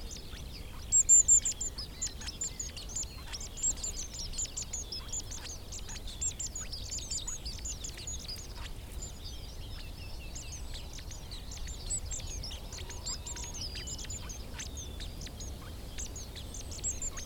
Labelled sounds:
Long-tailed Tit (Aegithalos caudatus)